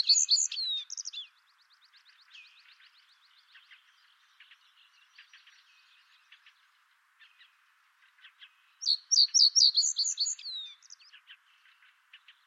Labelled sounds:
Common Reed Bunting (Emberiza schoeniclus)
- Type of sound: song